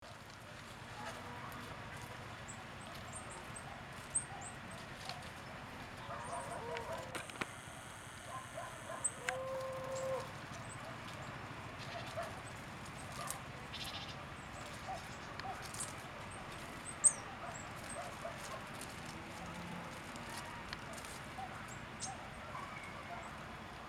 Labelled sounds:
Coal Tit (Periparus ater)
- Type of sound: call
- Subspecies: ater
- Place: Toky, Pidvolochys'kyi district, Ternopil's'ka oblast, Ukraine
- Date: 2017-09-29 18:00